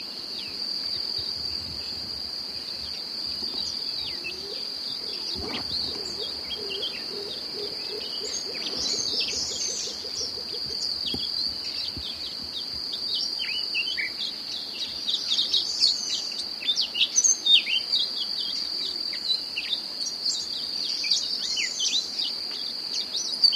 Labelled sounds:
Ashy-bellied White-eye (Zosterops citrinella)
- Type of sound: song
- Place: Mount Legumau, Wairoke, Lautem, East Timor
- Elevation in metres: 1060
- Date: 2005-10-18 07:30